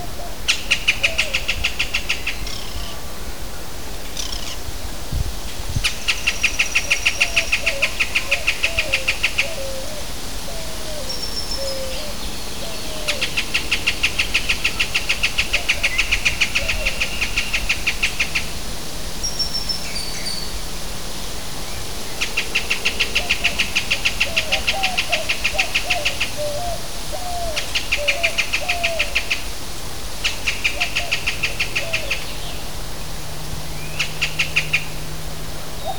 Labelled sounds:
Ringed Kingfisher (Megaceryle torquata)
- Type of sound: call